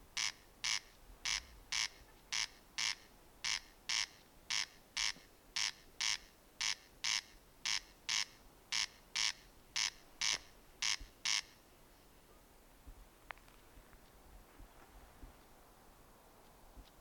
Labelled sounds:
Corn Crake (Crex crex)
- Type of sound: call